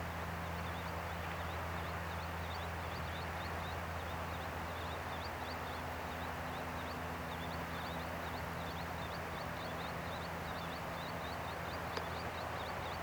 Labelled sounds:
Green Sandpiper (Tringa ochropus)
- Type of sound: flight call, nocturnal flight call
- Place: Ouessant, Finistère, Bretagne, France
- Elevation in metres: 30
- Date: 2020-08-16 01:00